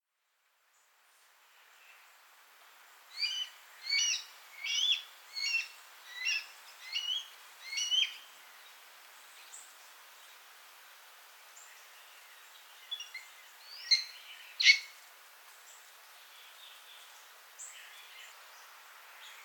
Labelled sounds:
Blue Jay (Cyanocitta cristata)
- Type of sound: subsong
- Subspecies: cristata
- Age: juvenile
- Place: Skidaway Island, Chatham County, GA USA, United States
- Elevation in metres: 0
- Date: 2020-06-27 16:30
- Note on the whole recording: To my ear this is clearly a juvenile learning to vocalize. It is interesting to note that mimicry apparently starts early for this species. Toward the end of the file it sounds like it is trying out Red-tailed Hawk or Osprey. The recording was done in a decidedly residential setting with all the trappings of anthropogenic noise, so it was been edited to removed as much of the offending sounds as possible, and the intervals between singing are not reliable